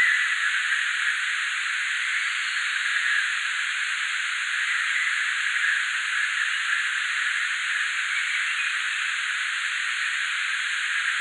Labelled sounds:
Green-headed Oriole (Oriolus chlorocephalus)
- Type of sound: call